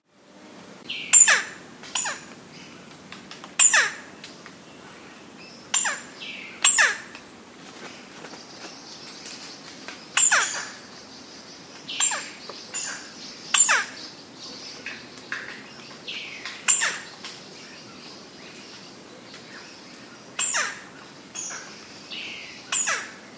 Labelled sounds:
Robust Woodpecker (Campephilus robustus)
- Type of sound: call, song
- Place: Itapoá, Santa Catarina - Reserva Volta Velha, Brazil
- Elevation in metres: 10
- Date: 2020-05-18 09:00